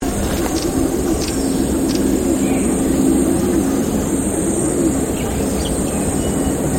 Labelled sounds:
Lowland Peltops (Peltops blainvillii)
- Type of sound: song
- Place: East Levee, Freeport, Papua, Indonesia
- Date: 2002-04-09 09:55